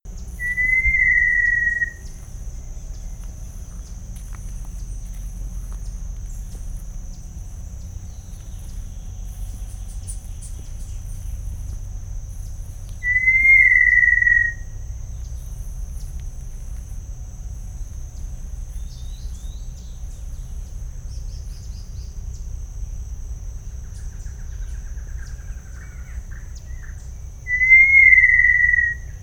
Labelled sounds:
Little Tinamou (Crypturellus soui)
- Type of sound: song
- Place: Old Gamboa Road, Panama Province, Panama
- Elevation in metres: 90
- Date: 2017-11-08 07:42
- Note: Songs at 0:00, 0:12, and 0:27